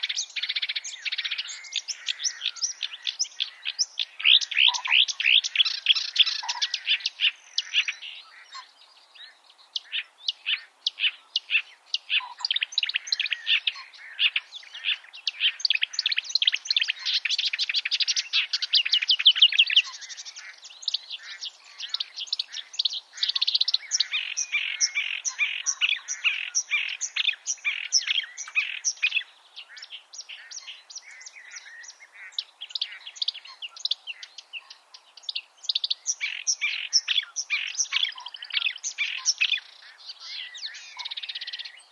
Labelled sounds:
Marsh Warbler (Acrocephalus palustris)
- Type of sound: song